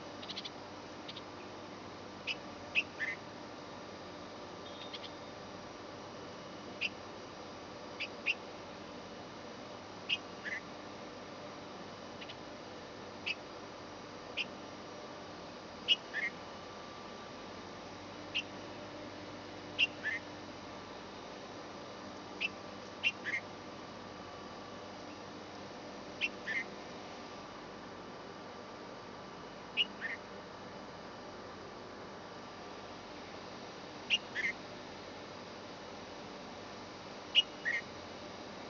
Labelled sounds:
Red-vented Bulbul (Pycnonotus cafer)